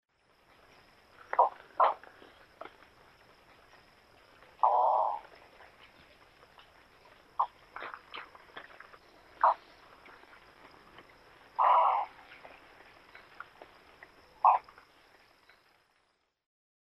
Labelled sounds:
Greater Ani (Crotophaga major)
- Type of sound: call
- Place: Finca La Pradera, Parroquia Remolinos, Municipio Puerto Lopez, Meta, Colombia
- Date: 2000-04-16